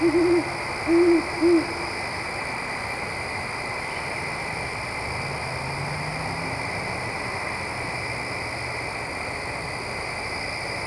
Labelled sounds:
Great Horned Owl (Bubo virginianus)
- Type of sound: call